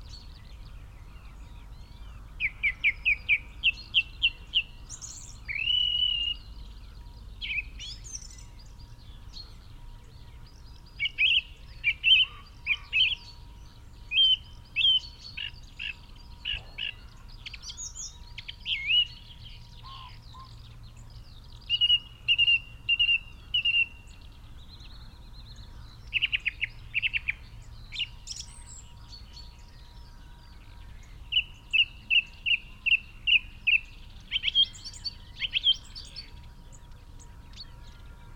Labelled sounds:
Song Thrush (Turdus philomelos)
- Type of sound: song